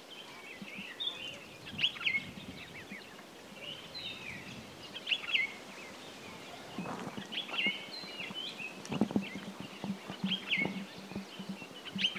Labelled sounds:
African Red-eyed Bulbul (Pycnonotus nigricans)
- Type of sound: call